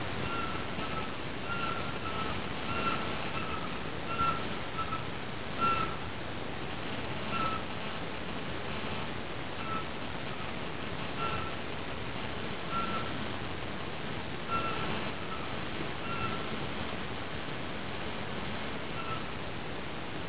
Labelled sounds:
Eurasian Pygmy Owl (Glaucidium passerinum)
- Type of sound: song
- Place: Žabljak, Šaranci, Montenegro
- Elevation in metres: 1400
- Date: 2015-07-25 04:00